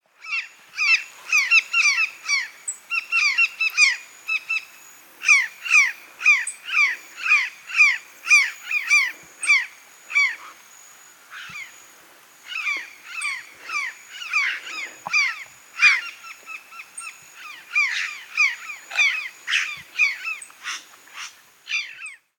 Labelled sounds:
Azure Jay (Cyanocorax caeruleus)
- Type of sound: song
- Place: Oberá, Oberá Department, Misiones Province, Argentina
- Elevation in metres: 260
- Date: 2023-04-08 11:30